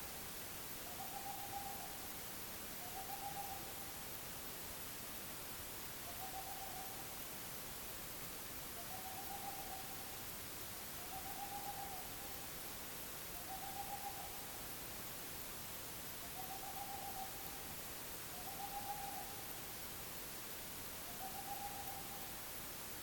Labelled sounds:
Boreal Owl (Aegolius funereus)